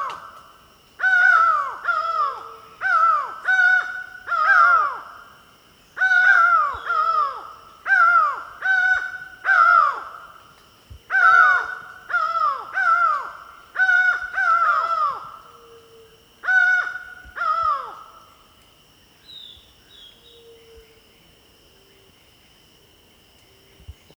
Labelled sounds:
Laughing Falcon (Herpetotheres cachinnans)
- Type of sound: song